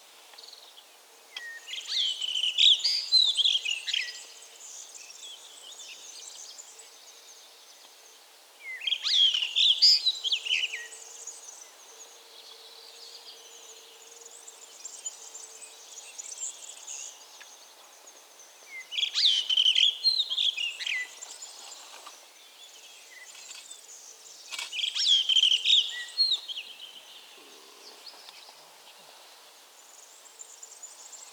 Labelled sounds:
Blue Rock Thrush (Monticola solitarius)
- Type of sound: song